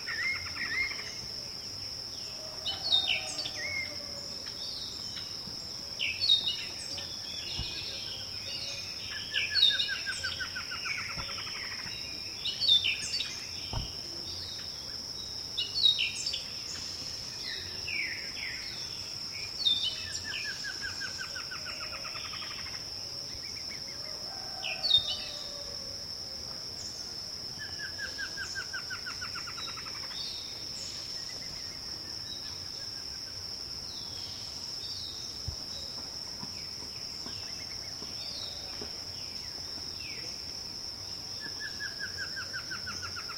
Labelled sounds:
Plain Antvireo (Dysithamnus mentalis)
- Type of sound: song